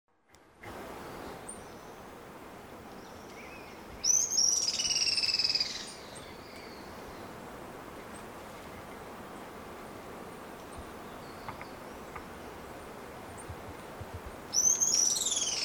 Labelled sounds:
White-banded Tyrannulet (Mecocerculus stictopterus)
- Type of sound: call?
- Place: Bosque Cachil, Peru
- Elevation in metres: 2500
- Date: 2010-07-15